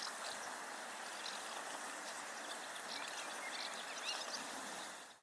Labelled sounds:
Common House Martin (Delichon urbicum)
- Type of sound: flight call
- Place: Pinhal da Gelfa (near Vila Praia de Âncora), Caminha, Viana do Castelo, Portugal
- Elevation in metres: 10
- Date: 2022-04-03 11:58